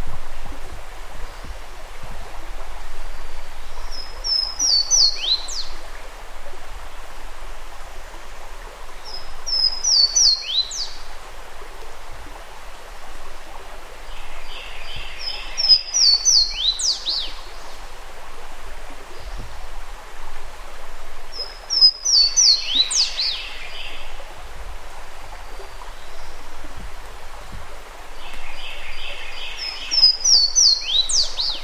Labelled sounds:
Swainson's Warbler (Limnothlypis swainsonii)
- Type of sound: song